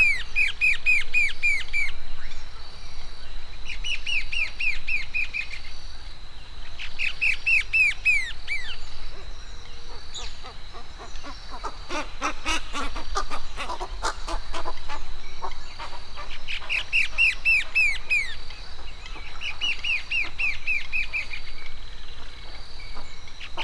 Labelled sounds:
Silvery-flanked Antwren (Myrmotherula luctuosa)